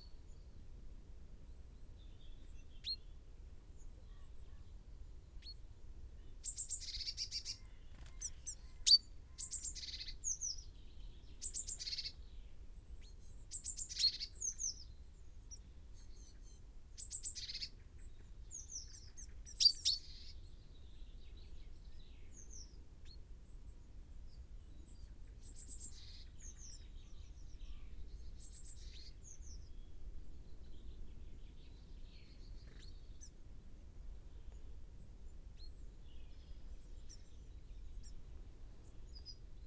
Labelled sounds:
Common Chaffinch (Fringilla coelebs)
- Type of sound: call